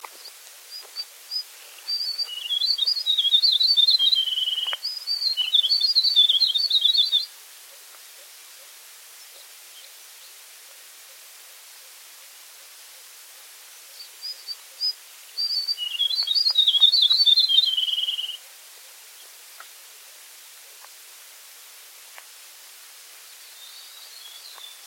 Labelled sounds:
Slaty-backed Flycatcher (Ficedula erithacus)
- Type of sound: song
- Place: Qinghai; Nanqian Forest, China
- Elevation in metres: 3500
- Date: 2005-06-12
- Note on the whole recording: Previously published on AVoCet as AV4200. Certainty: not specifically indicated; recordist normally sees birds recorded and indicates if any question; matches XC 23367. ID determined by: 100%. GPS: Threatened Birds of Asia. Habitat: in spruce forest